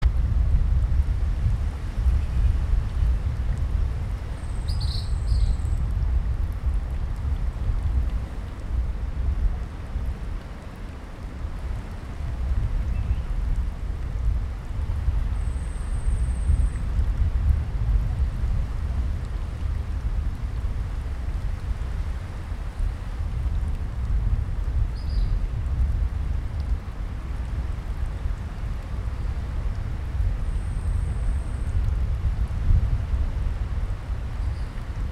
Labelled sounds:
Yellow-faced Grassquit (Tiaris olivaceus)
- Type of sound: song
- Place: Puerto Plata, Dominican Republic
- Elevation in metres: 60
- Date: 2015-01-19 17:30